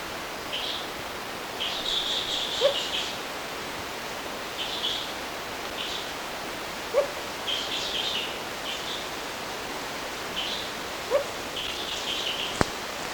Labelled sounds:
Pitta-like Ground Roller (Atelornis pittoides)
- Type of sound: song